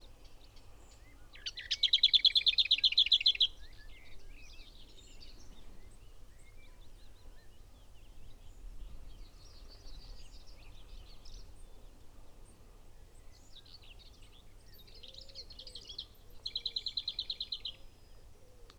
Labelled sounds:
Lesser Whitethroat (Curruca curruca)
- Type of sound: song
- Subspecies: curruca
- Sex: male
- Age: adult
- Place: Ryedale District (near Helperthorpe), North Yorkshire, England, United Kingdom
- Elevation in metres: 80
- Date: 2023-05-14 05:07